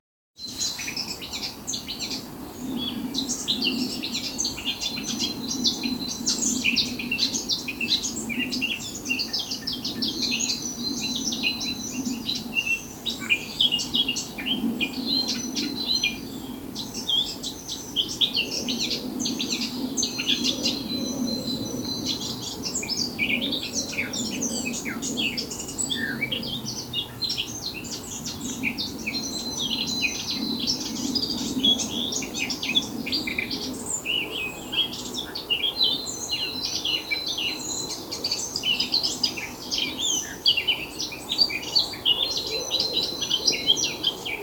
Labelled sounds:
Eurasian Blackcap (Sylvia atricapilla)
- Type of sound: call
- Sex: male
- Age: adult
- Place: Vordenstein (near Schoten), Antwerpen, Vlaams Gewest, Belgium
- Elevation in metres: 10
- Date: 2019-04-07